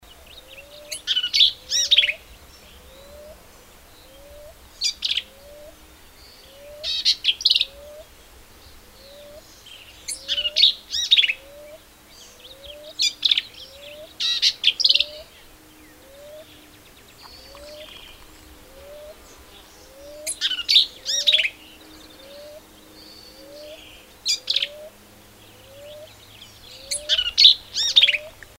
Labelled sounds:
Black-capped Vireo (Vireo atricapilla)
- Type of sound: song
- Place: Kerr Wildlife Management Area, Kerr County, Texas, United States
- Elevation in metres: 650
- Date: 2013-06-28 06:30
- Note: Singing in bush and juniper habitat. Another is singing in the background but quite faint